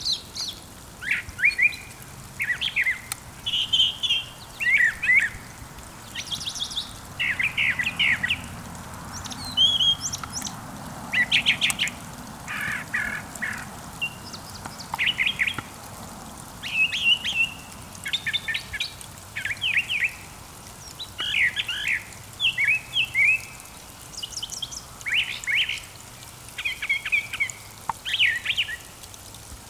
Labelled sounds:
Brown Thrasher (Toxostoma rufum)
- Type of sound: song